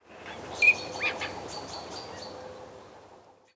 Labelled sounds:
Eurasian Teal (Anas crecca)
- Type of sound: call
- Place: Kallvik, Helsinki, Uusimaa, Finland
- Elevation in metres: 0
- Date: 2020-04-19 06:30